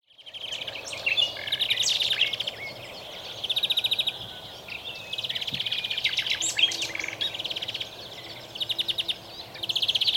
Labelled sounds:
European Greenfinch (Chloris chloris)
- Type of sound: dawn song, song
- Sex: male
- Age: adult
- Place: Alvega (near Ortiga), Abrantes, Santarém, Portugal
- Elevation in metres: 40
- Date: 2021-04-01 06:00